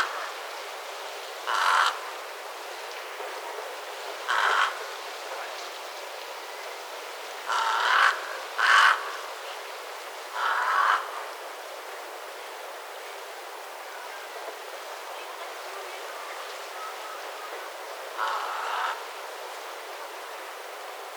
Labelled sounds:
Brown-necked Raven (Corvus ruficollis)
- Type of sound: call